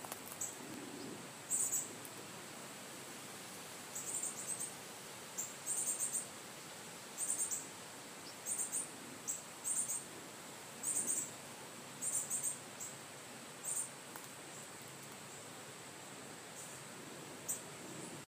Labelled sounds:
Northern Cardinal (Cardinalis cardinalis)
- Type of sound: begging call